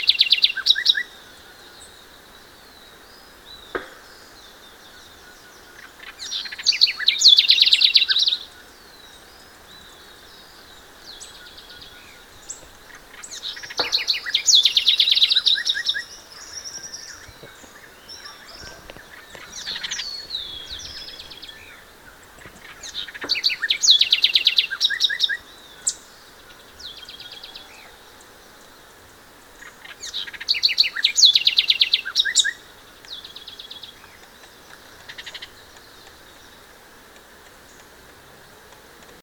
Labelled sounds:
House Wren (Troglodytes aedon)
- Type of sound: song